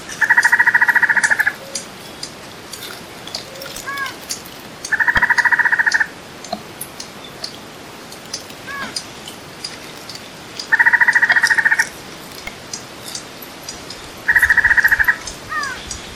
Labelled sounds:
Planalto Slaty Antshrike (Thamnophilus pelzelni)
- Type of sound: song
- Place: Jataí, State of Goiás, Brazil
- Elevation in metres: 600
- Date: 2019-01-22 14:50